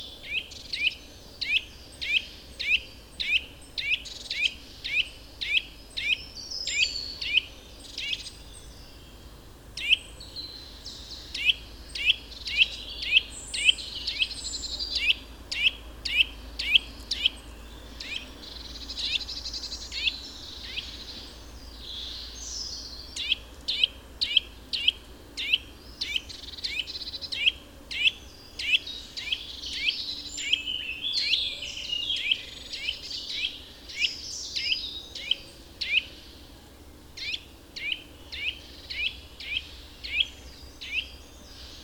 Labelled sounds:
Eurasian Nuthatch (Sitta europaea)
- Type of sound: song
- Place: Séméac, Hautes-Pyrénées, Occitanie, France
- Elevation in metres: 340
- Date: 2019-04-15 08:00